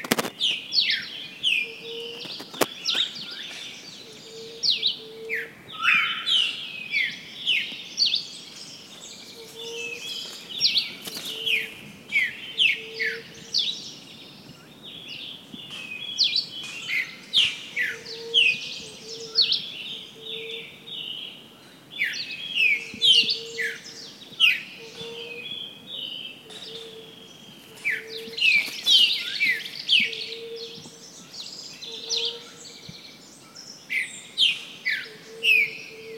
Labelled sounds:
Streaked Saltator (Saltator striatipectus)
- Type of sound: song